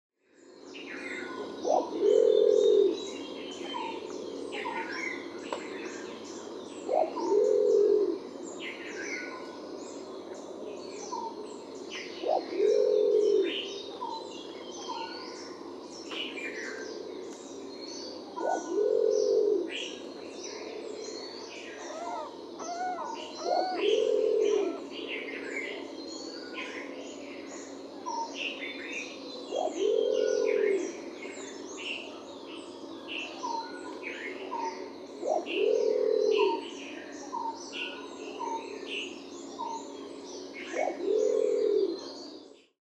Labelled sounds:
Green Imperial Pigeon (Ducula aenea)
- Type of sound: song
- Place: Udawalawa area, Sri Lanka
- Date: 2016-03-29 6:00